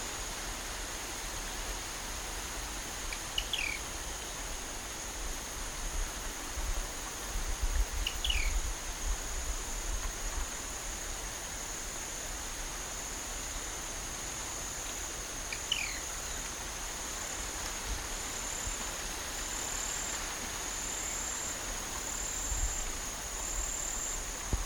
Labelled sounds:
Pearly-vented Tody-Tyrant (Hemitriccus margaritaceiventer)
- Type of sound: song
- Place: Pilcomayo, Formosa, Argentina
- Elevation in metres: 80
- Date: 2018-04-17 17:30